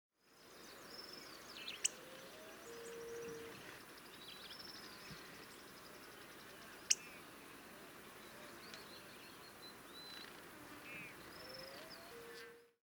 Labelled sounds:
Cinereous Tyrant (Knipolegus striaticeps)
- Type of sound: call
- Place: Taco Pozo, Chaco, Argentina
- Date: 2013-10-22 09:00